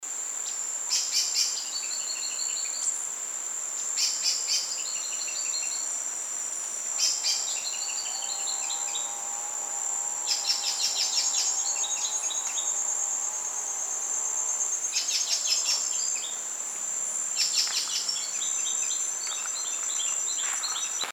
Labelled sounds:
Little Spiderhunter (Arachnothera longirostra)
- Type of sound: song
- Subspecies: cinireicollis
- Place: North Siberut, Kepulauan Mentawai, West Sumatra, Indonesia
- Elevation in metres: 50
- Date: 2019-08-24 08:14